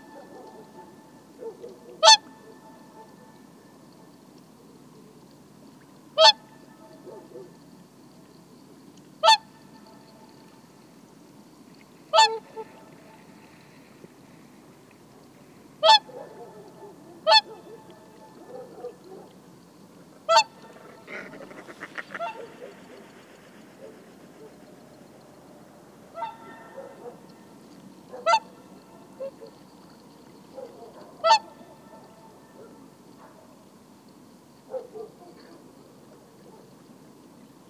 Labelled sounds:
Whooper Swan (Cygnus cygnus)
- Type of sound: alarm call